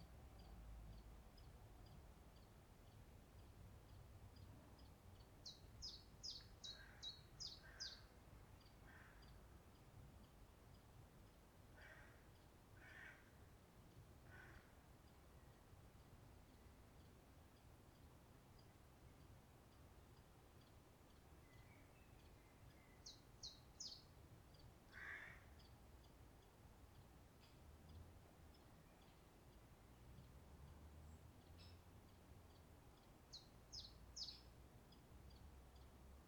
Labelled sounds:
Common Chiffchaff (Phylloscopus collybita)